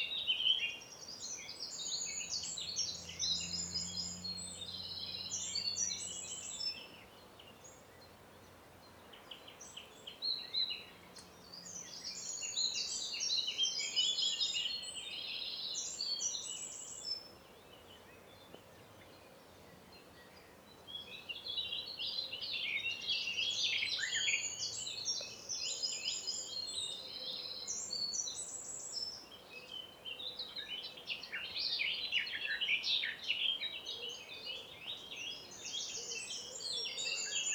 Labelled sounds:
Garden Warbler (Sylvia borin)
- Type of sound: song